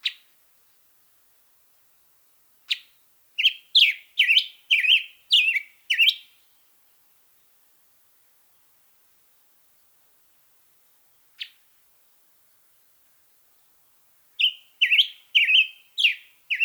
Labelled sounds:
Hepatic Tanager (Piranga hepatica)